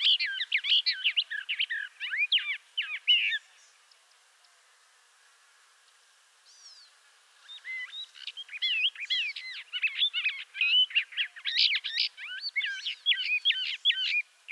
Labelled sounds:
Grey Thrasher (Toxostoma cinereum)